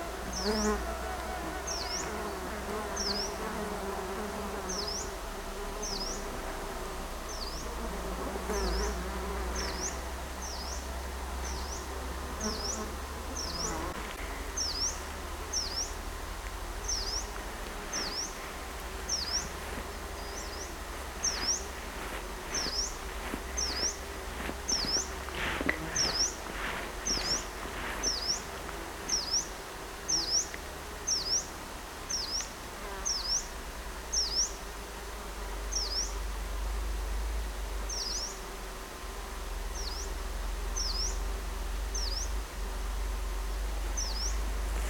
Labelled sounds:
Yellow-browed Warbler (Phylloscopus inornatus)
- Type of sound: call